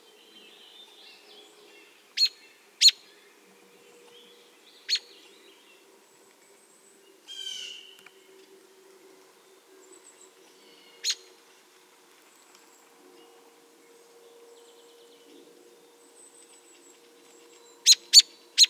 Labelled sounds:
American Robin (Turdus migratorius)